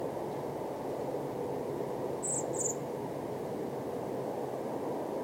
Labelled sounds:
Common Blackbird (Turdus merula)
- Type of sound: call, flight call, nocturnal flight call
- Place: Great Britain (near Meppershall), Central Bedfordshire, England, United Kingdom
- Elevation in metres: 70
- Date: 2019-10-29 21:28
- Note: Recorder runs all night. 300Hz filter but no other modification to recording. Example of double call